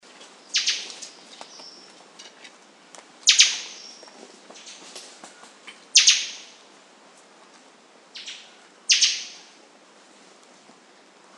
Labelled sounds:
Chestnut-backed Jewel-babbler (Ptilorrhoa castanonota)
- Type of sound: call
- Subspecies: pulchra
- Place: Varirata National Park, National Capital District, Papua New Guinea
- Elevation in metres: 780
- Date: 2007-07-01 12:21